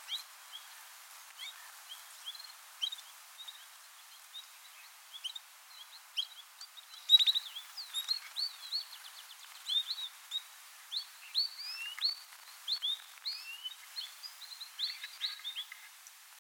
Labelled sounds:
Yemen Linnet (Linaria yemenensis)
- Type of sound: song